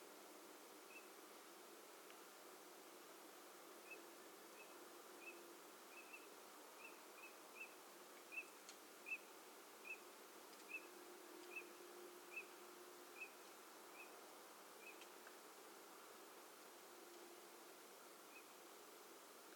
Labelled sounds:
Eurasian Teal (Anas crecca)
- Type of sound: nocturnal flight call
- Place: Coulaines, Sarthe, Pays de la Loire, France
- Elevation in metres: 50
- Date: 2021-04-19 01:00